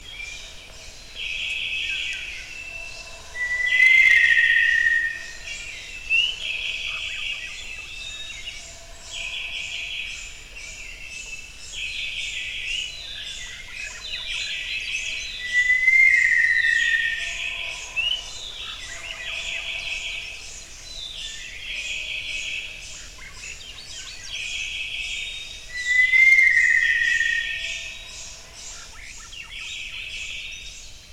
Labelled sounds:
Little Tinamou (Crypturellus soui)
- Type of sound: song
- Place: Bonampak, Chiapas, Mexico
- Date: 2003-04-09 07:30
- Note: ID certainty 100%. (Archiv. tape 162 side B track 40 seq. A)